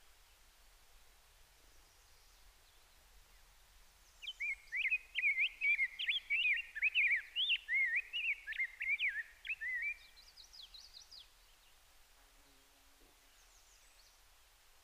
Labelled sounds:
Rose-breasted Grosbeak (Pheucticus ludovicianus)
- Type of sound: song